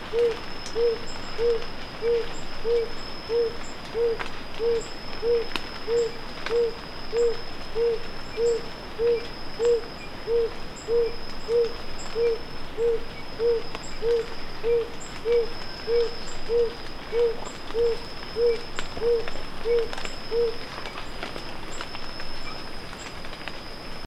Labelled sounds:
Bronze Ground Dove (Pampusana beccarii)
- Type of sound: song